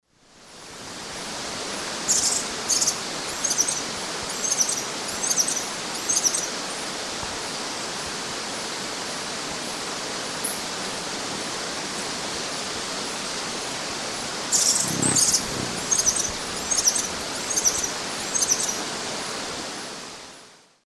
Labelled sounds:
Gorgeted Woodstar (Chaetocercus heliodor)
- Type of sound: song
- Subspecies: cleavesi
- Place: Napo: Guango Lodge', Ecuador
- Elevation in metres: 2620